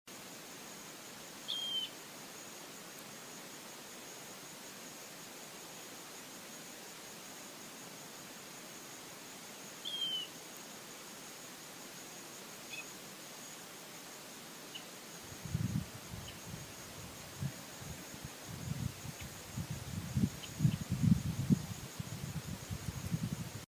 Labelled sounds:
Long-tailed Finch (Poephila acuticauda)
- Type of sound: call, song
- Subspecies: acuticauda
- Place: Mount Hardman, Western Australia, Australia
- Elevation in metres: 40
- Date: 2014-06-18 14:50
- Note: Mournful whistles, with several chips at end. Calling several metres above me in large Boab (Andersonia gregorii). Call amplified